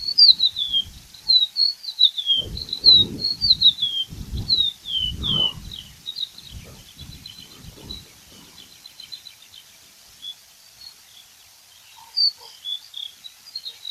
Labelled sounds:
Eurasian Skylark (Alauda arvensis)
- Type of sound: song